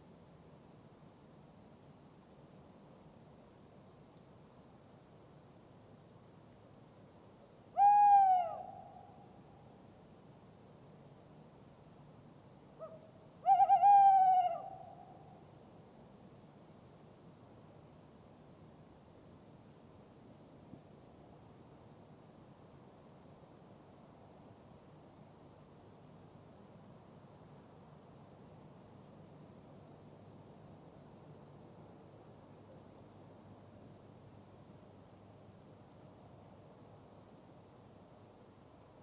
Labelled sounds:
Tawny Owl (Strix aluco)
- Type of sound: song